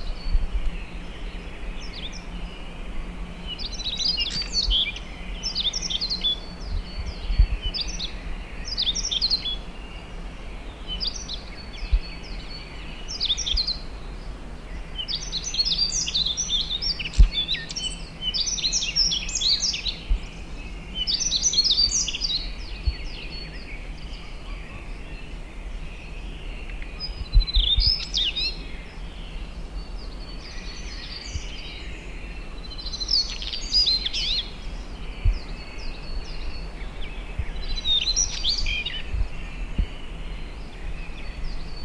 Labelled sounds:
Daurian Redstart (Phoenicurus auroreus)
- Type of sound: song